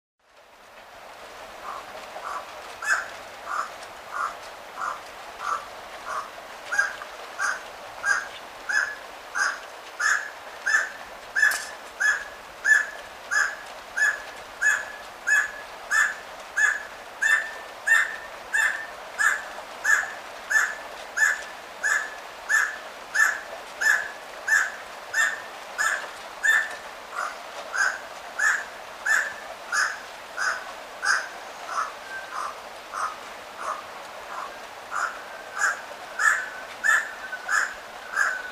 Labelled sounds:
Crimson-rumped Toucanet (Aulacorhynchus haematopygus)
- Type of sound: song
- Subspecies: sexnotatus
- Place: Cotopaxi: Las Palmas-La Chala, Ecuador
- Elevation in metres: 1800